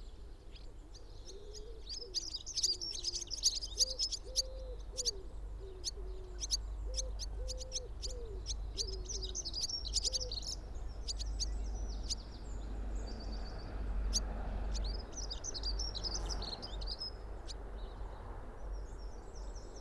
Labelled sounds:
Barn Swallow (Hirundo rustica)